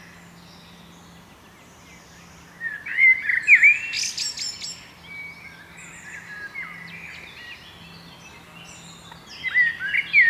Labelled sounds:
Common Blackbird (Turdus merula)
- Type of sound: song